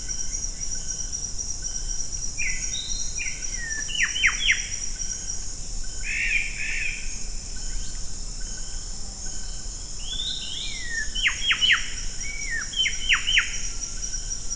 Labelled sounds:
Lawrence's Thrush (Turdus lawrencii)
- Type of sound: song